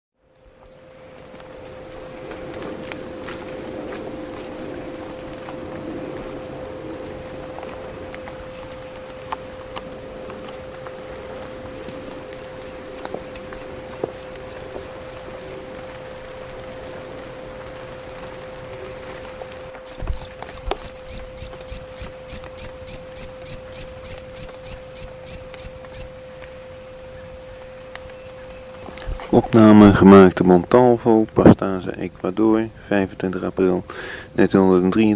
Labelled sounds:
Sanguine Poison-arrow Frog (Allobates zaparo)
- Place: Los Rios, Montalvo, Ecuador
- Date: 1983-04-25 11:14
- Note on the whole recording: ID by Hoogmoed: Dendrobates zaparo?